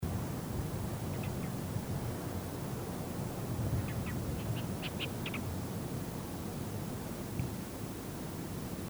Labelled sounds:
Brown-backed Mockingbird (Mimus dorsalis)
- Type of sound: call
- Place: Bolivia Cochabamba: SE Arani, Bolivia
- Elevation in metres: 3200
- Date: 1987-04-16